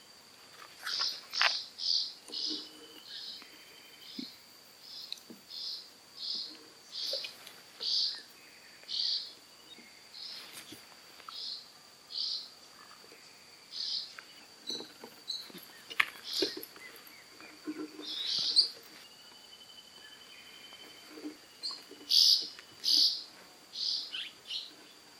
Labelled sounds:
Southern Rough-winged Swallow (Stelgidopteryx ruficollis)
- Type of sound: flight call, song
- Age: adult
- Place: Sinop, Cascalheiras - Mato Grosso, Brazil
- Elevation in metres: 340
- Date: 2022-09-18 6:41
- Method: in the hand